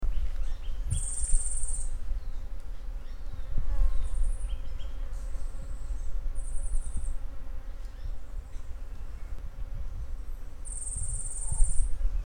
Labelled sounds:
Yellow-faced Grassquit (Tiaris olivaceus)
- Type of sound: song
- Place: Finca Costa Rica, Amalfi, Antioquia, Colombia
- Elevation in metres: 1800
- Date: 2008-02-07 11:45
- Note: Lovely birds